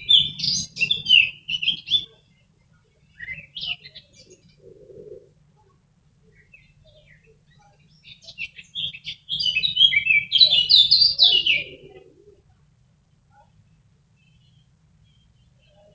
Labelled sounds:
Eurasian Blackcap (Sylvia atricapilla)
- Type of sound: song